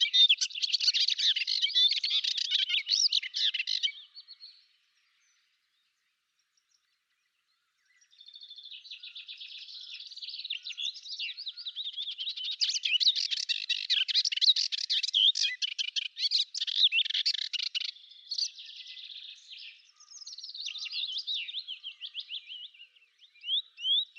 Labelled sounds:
Melodious Warbler (Hippolais polyglotta)
- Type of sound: song